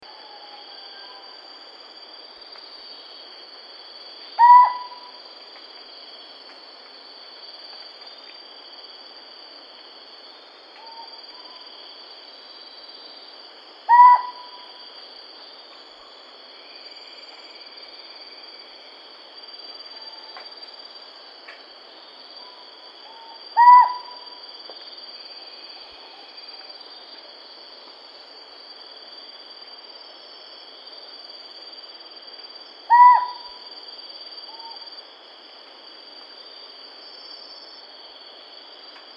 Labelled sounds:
Rinjani Scops Owl (Otus jolandae)
- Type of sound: song
- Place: Gunung Rinjani, above Senaru, Lombok, West Nusa Tenggara, Indonesia
- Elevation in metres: 550
- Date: 2012-11-14 04:20
- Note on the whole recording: Possibly not the same individual as XC166523, XC166522, XC166521. Same bird as XC166524